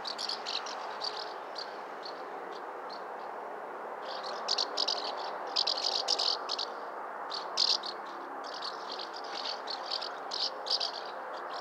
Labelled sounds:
Common House Martin (Delichon urbicum)
- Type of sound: flight call